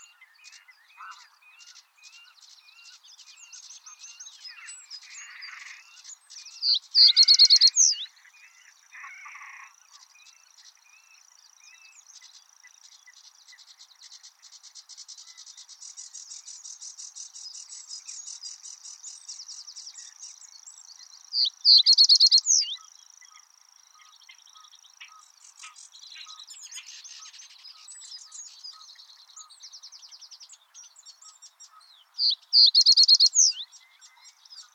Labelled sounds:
Common Reed Bunting (Emberiza schoeniclus)
- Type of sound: song